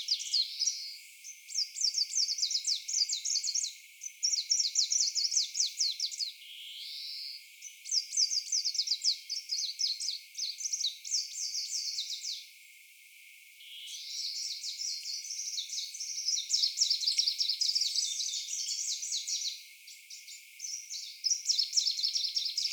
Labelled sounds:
Greenish Warbler (Phylloscopus trochiloides)
- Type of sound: song